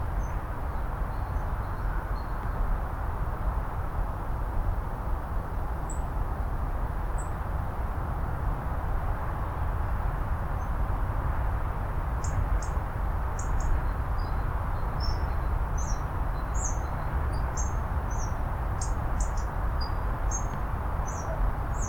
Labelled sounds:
Hawfinch (Coccothraustes coccothraustes)
- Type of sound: call, song
- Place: Biotopo Foci dell'Avisio (near Località Produttiva I), Autonomous Province of Trento, Trentino-South Tyrol, Italy
- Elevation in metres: 200
- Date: 2023-02-19 12:00